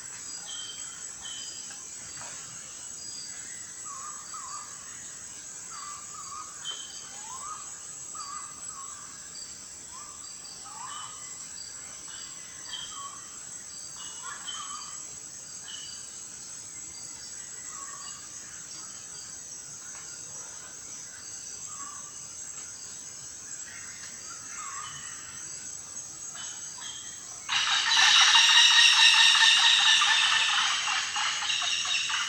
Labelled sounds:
Southern Mealy Amazon (Amazona farinosa)
- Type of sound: song